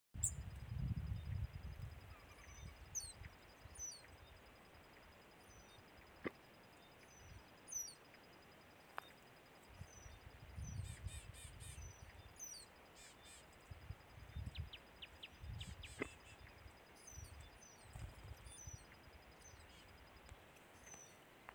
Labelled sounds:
Scaly Chatterer (Argya aylmeri)
- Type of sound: call
- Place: Satao Elerai camp Amboseli Np, Kenya
- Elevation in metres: 1500
- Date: 2020-07-15 10:14
- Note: birds in drybush country